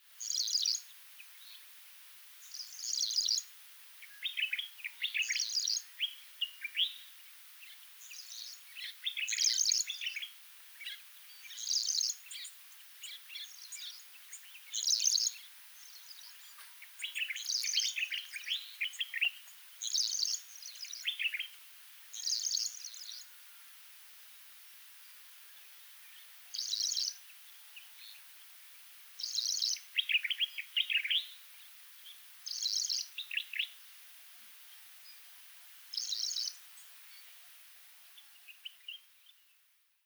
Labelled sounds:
Sun Lark (Galerida modesta)
- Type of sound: song
- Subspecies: modesta
- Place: Plateau de Dande, Dindefelo, Kédougou, Senegal
- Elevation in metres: 440
- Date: 2018-02-26 08:00